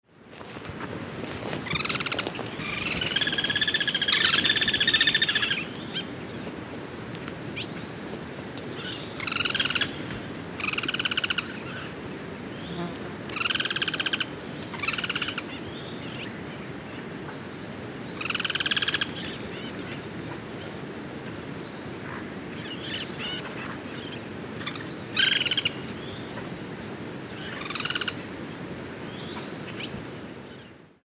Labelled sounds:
Guira Cuckoo (Guira guira)
- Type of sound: call
- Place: Jujuy: 1 km N PN Calilegua: Bananal, Argentina
- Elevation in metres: 600
- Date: 2000-02-19 18:40
- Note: Tape ref. (B: 189-195)